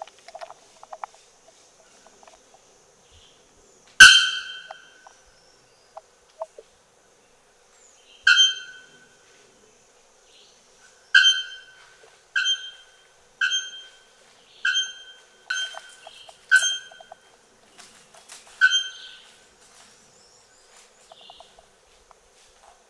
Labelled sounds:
Bare-throated Bellbird (Procnias nudicollis)
- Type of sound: song